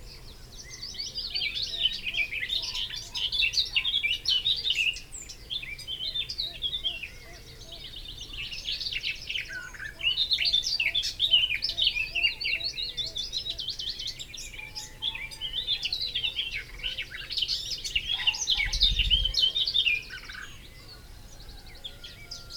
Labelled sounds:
Garden Warbler (Sylvia borin)
- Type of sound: song